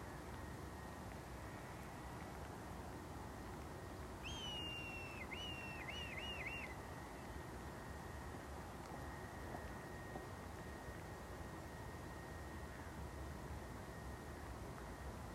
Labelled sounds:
Red Kite (Milvus milvus)